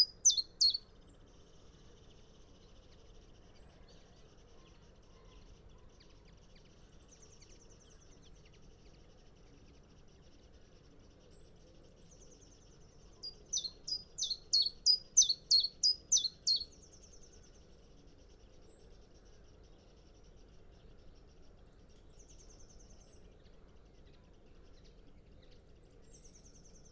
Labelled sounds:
Common Chiffchaff (Phylloscopus collybita)
- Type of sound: song